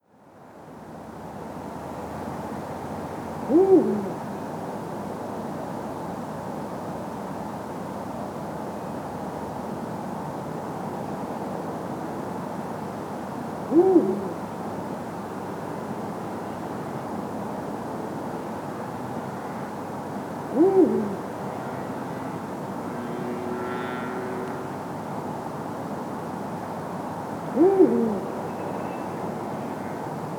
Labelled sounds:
Eurasian Eagle-Owl (Bubo bubo)
- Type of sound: song
- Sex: male
- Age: adult
- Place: Falu gruva, Sweden
- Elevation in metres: 140
- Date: 2020-01-26 17:30
- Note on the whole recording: Bird perced on top of a pole for an electric line. Recorded with Iphone 6 internal microphone. Distance approx 20 m